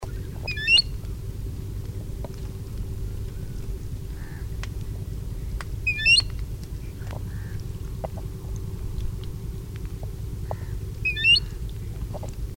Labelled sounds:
Great Stone-curlew (Esacus recurvirostris)
- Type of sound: call
- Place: Jamnagar, Gujarat, India
- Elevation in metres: 0
- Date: 2013-02-12 06:30